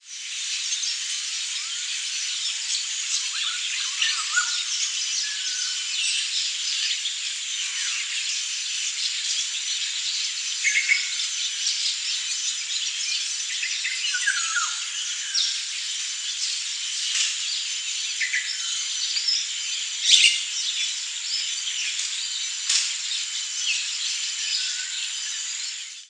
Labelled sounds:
Daurian Starling (Agropsar sturninus)
- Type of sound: call
- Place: BirdLife International (Asia) Office, Singapore
- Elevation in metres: 10
- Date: 2021-03-08 14:00
- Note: Large flock of Daurian Starling in a fig tree - sound from background chattering